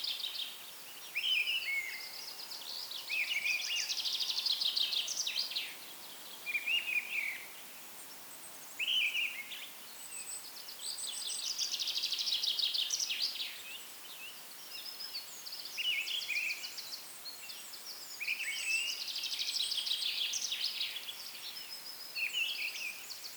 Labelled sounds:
Mistle Thrush (Turdus viscivorus)
- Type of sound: song